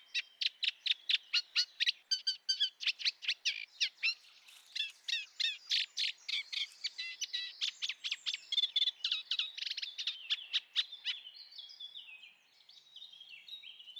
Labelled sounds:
Eurasian Reed Warbler (Acrocephalus scirpaceus)
- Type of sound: song